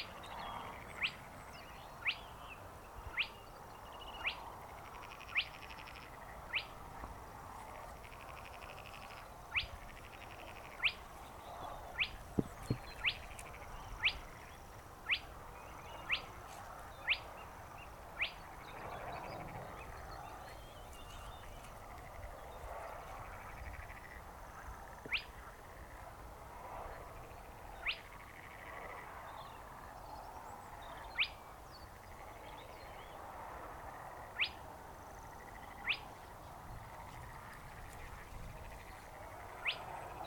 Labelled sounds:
Spotted Crake (Porzana porzana)
- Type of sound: song